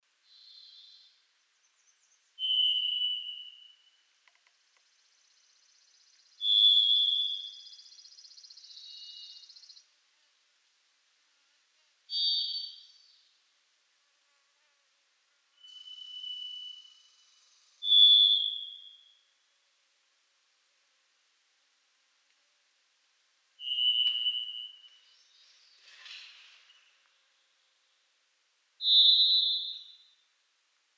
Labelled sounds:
Varied Thrush (Ixoreus naevius)
- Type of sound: song
- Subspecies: meruloides
- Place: Beaver Lake Recreation Site, Liard Highway Km 10, British Columbia, Canada
- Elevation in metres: 550
- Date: 2014-06-14 19:05
- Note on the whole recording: singing from the canopy of tall boreal forest, another singing off to the side